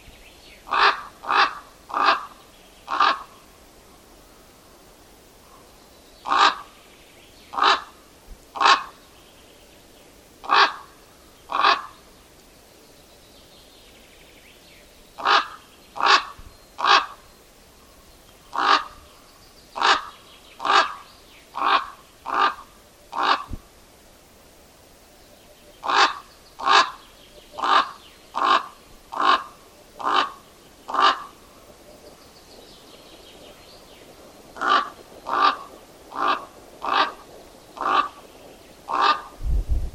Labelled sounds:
Northern Raven (Corvus corax)
- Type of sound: call